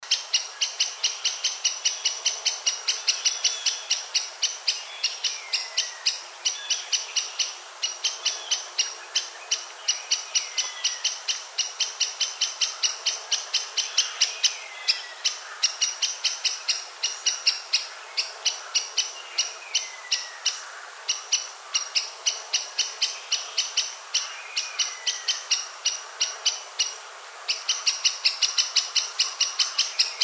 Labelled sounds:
Downy Woodpecker (Dryobates pubescens)
- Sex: male
- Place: Elsen's Hill, DuPage County, Illinois, United States
- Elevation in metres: 240
- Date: 2016-04-24 18:21